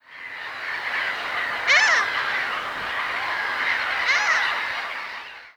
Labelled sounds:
Mediterranean Gull (Ichthyaetus melanocephalus)
- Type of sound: call
- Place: Amsterdam, Amsterdam, Noord-Holland, Netherlands
- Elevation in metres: 0
- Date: 2015-04-22 08:30